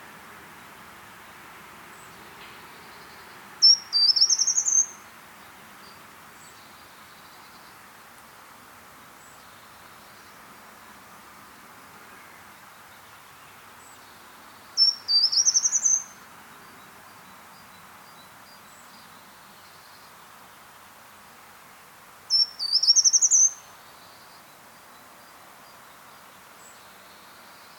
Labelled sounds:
Short-toed Treecreeper (Certhia brachydactyla)
- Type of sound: song
- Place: Kalmthout, Antwerpen, Vlaanderen, Belgium
- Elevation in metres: 20
- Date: 2018-04-21 00:00